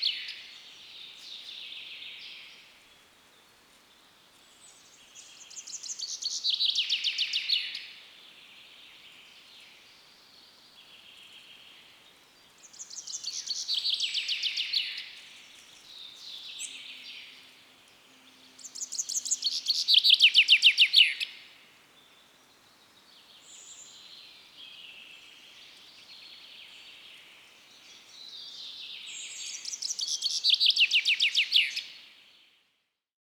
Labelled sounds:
Common Chaffinch (Fringilla coelebs)
- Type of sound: song